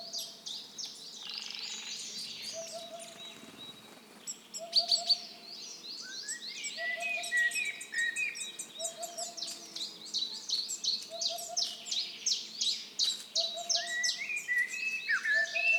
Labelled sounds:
Eurasian Hoopoe (Upupa epops)